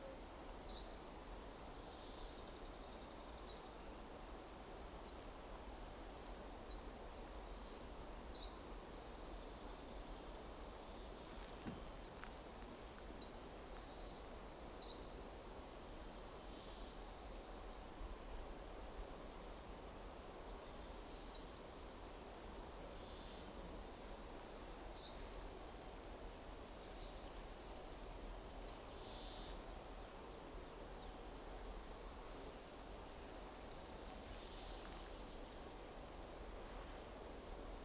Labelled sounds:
Yellow-browed Warbler (Phylloscopus inornatus)
- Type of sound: song